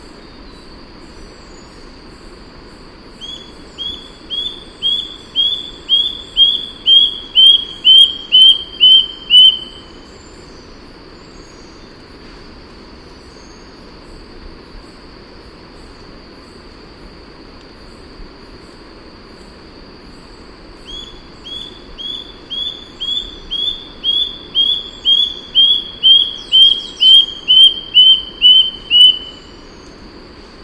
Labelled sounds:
Moluccan Cuckoo (Cacomantis aeruginosus)
- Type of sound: song